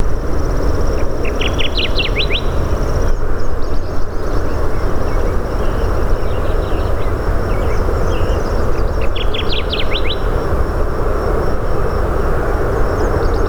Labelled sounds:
Kirtland's Warbler (Setophaga kirtlandii)
- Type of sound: song, distant dog or coyote barking, traffi
- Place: Masonville Township (near Garth), Delta County, Michigan, United States
- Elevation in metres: 200
- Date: 2022-07-02 09:00